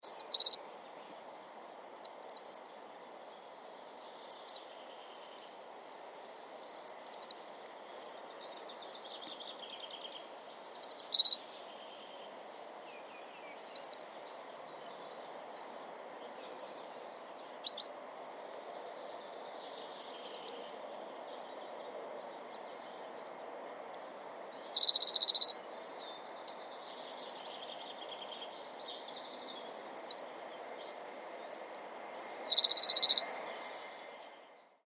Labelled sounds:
Cirl Bunting (Emberiza cirlus)
- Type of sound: call, song
- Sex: male
- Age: adult
- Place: Seixiños, O Carballal, Santiago de Compostela, Galicia, Spain
- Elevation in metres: 380
- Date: 2023-04-10 12:30
- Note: HPF 1500 Hz